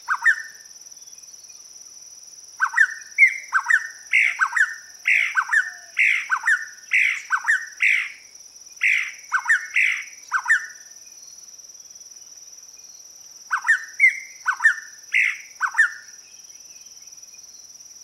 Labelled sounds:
Spot-breasted Scimitar Babbler (Erythrogenys mcclellandi)
- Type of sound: song
- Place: Roing grassland, Arunachal Pradesh, India
- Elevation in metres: 170
- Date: 2019-11-19 07:00
- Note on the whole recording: Same as XC549708